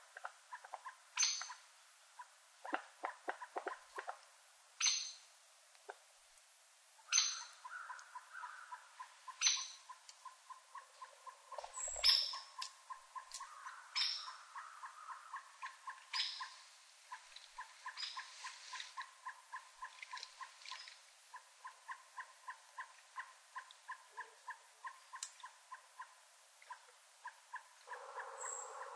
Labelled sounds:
Pileated Woodpecker (Dryocopus pileatus)